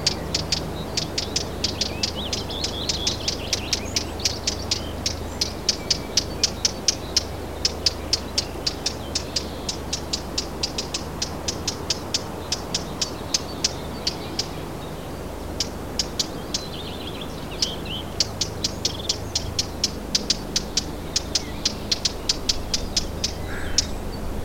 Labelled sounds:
Eurasian Blackcap (Sylvia atricapilla)
- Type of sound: call